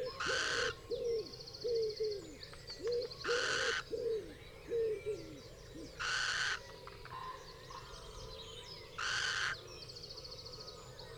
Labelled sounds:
Little Owl (Athene noctua)
- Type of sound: call